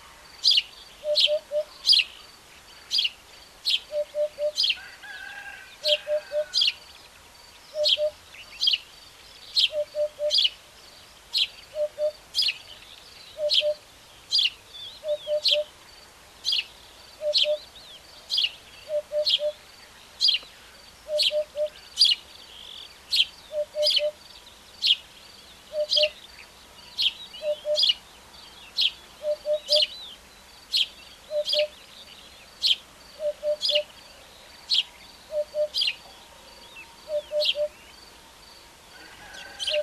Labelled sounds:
Eurasian Hoopoe (Upupa epops)
- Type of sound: song